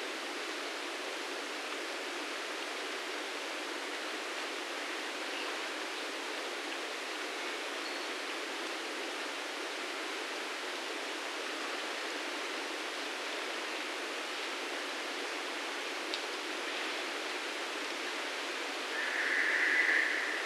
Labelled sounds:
Australian Masked Owl (Tyto novaehollandiae)
- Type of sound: call